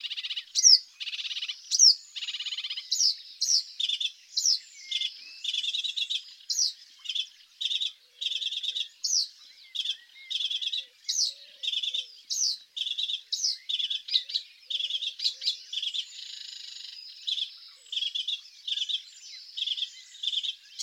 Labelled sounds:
Sedge Warbler (Acrocephalus schoenobaenus)
- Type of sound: song
- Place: Carentan les Marais, Manche, Normandie, France
- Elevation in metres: 0
- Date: 2019-05-05 06:00